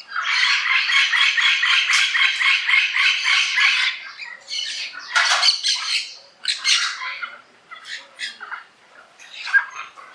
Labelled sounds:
Orange-winged Amazon (Amazona amazonica)
- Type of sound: song